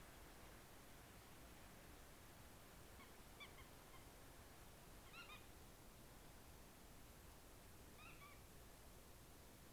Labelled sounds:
Bar-tailed Godwit (Limosa lapponica)
- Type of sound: nocturnal flight call
- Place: Great Britain (near Southill), Central Bedfordshire, England, United Kingdom
- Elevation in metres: 40
- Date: 2021-04-26 23:00